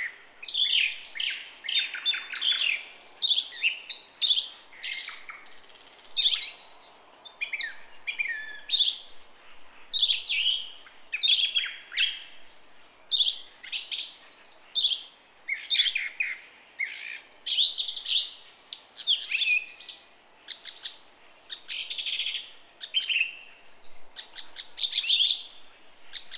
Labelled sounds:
Blyth's Reed Warbler (Acrocephalus dumetorum)